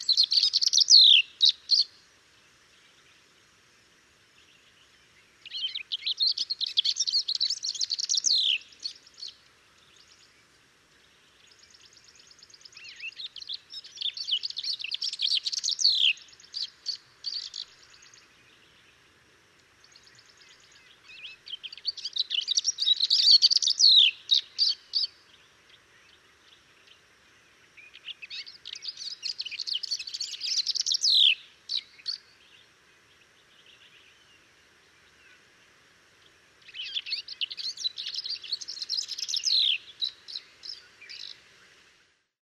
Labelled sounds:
Cape Grassbird (Sphenoeacus afer)
- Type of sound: song